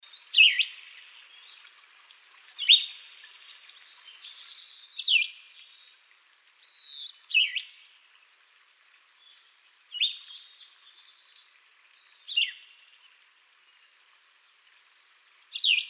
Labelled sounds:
Plumbeous Vireo (Vireo plumbeus)
- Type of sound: song
- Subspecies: plumbeus
- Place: Cave Creek Canyon, Middle Fork, Chiricahua Mountains, Cochise County, Arizona, United States
- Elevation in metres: 1600
- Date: 2015-05-18 05:27
- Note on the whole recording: singing from fairly high in woodland